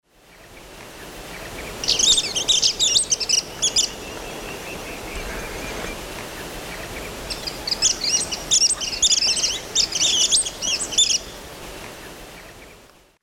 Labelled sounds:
Baird's Flycatcher (Myiodynastes bairdii)
- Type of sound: call
- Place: Loja: Macará-Zapotillo road, Ecuador
- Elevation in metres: 400